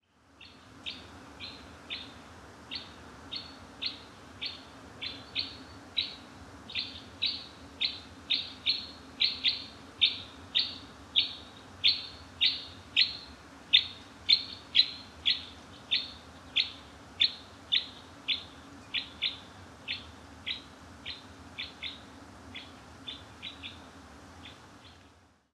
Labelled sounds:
Red Crossbill (Loxia curvirostra)
- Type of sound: flight call
- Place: Sönnerstgrundet, Umeå, Västerbottens län, Sweden
- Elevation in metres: 0
- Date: 2023-10-17 14:00
- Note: SNR 41dB (ISO/ITU). Call type N4/C